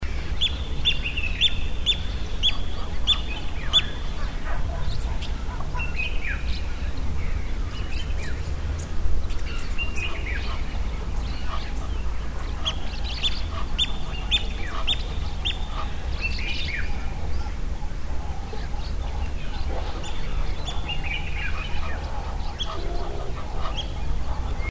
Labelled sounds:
White-crowned Lapwing (Vanellus albiceps)
- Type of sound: call
- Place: South Luangwa National Park Wamilombe, Zambia
- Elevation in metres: 510
- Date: 2007-07-13 07:00